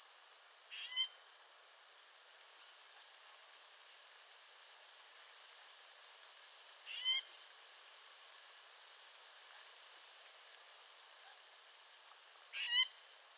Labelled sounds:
Loggerhead Shrike (Lanius ludovicianus)
- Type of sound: call